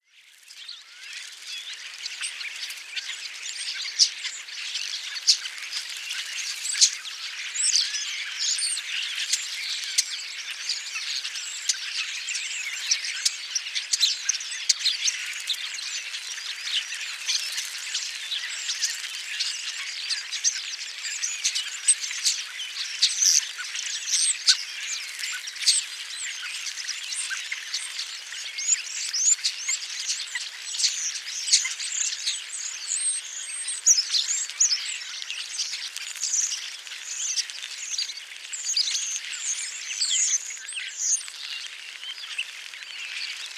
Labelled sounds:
Common Starling (Sturnus vulgaris)
- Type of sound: song, subsong
- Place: Schiermonnikoog, Schiermonnikoog, Friesland, Netherlands
- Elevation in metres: 0
- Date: 2018-10-20 10:30
- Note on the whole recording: Flock of hundreds